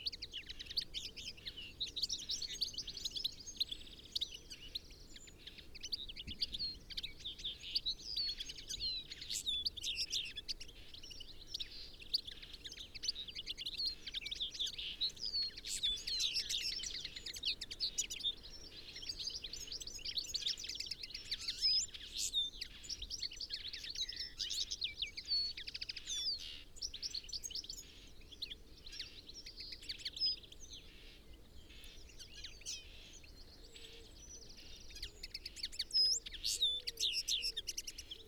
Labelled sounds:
European Goldfinch (Carduelis carduelis)